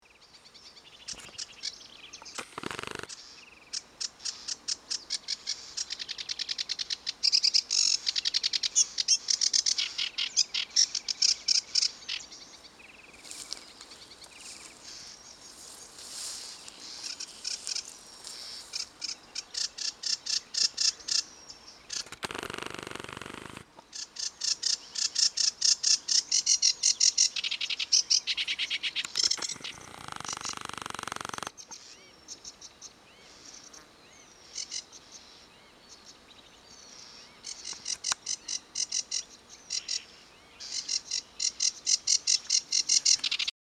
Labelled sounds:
Sedge Warbler (Acrocephalus schoenobaenus)
- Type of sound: song
- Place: Toky, Pidvolochys'kyi district, Ternopil's'ka oblast, Ukraine
- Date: 2020-05-17 12:33